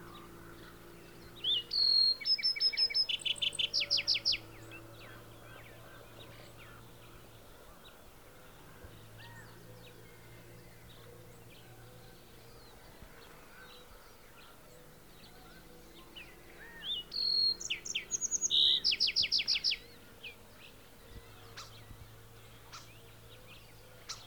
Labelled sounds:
Lark Sparrow (Chondestes grammacus)
- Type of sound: song